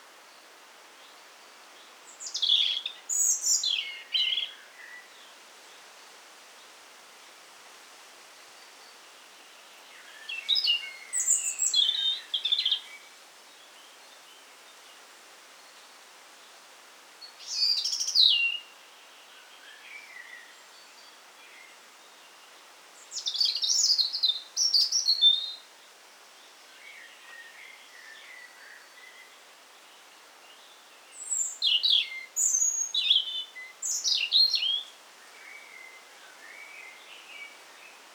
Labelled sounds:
European Robin (Erithacus rubecula)
- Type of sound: song